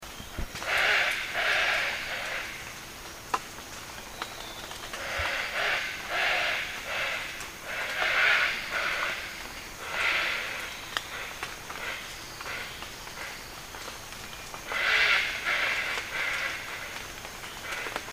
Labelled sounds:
Black Hornbill (Anthracoceros malayanus)
- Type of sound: call
- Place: Rainforest Discovery Center, Sepilok, Sabah, Borneo, Malaysia
- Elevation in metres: 50
- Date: 2009-10-10 10:00